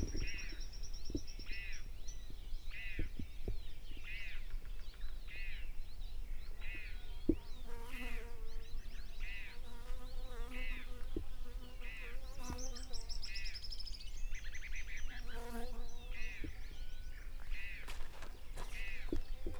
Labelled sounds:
Suiriri Flycatcher (Suiriri suiriri)
- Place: Capilla del Carmen, Pocho, Córdoba, Argentina
- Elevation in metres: 340
- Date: 2022-12-19 06:00